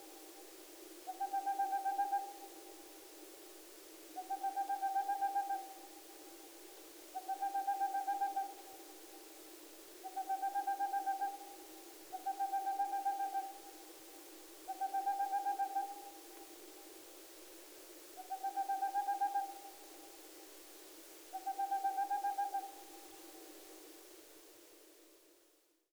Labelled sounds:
Boreal Owl (Aegolius funereus)
- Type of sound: song